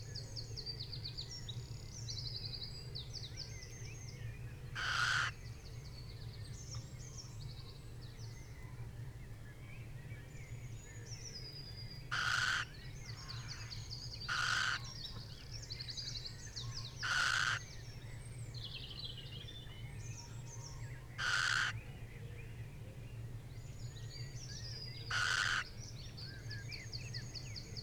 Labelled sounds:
Little Owl (Athene noctua)
- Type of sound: call